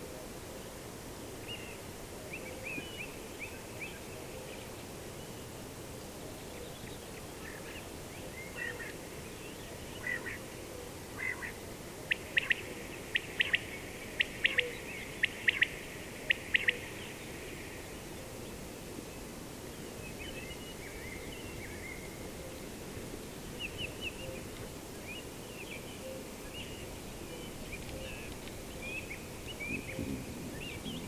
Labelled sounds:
Common Quail (Coturnix coturnix)
- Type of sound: song